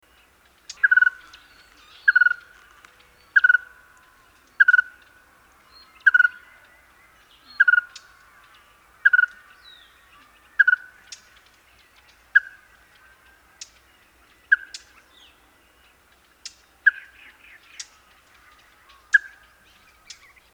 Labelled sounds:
Red-fronted Tinkerbird (Pogoniulus pusillus)
- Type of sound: song
- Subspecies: uropygialis
- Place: Awash National Park, Ethiopia
- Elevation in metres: 1000
- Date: 2014-12-25 07:20
- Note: song from the same bird as in XC269129, in response to playback